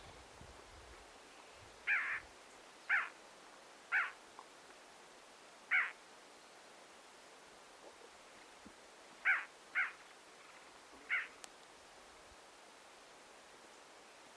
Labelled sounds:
Barred Antshrike (Thamnophilus doliatus)
- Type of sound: call
- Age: adult
- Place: Machareti, Luis Calvo, Chuquisaca Department, Bolivia
- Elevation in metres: 360
- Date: 2022-05-31 10:02
- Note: natural calls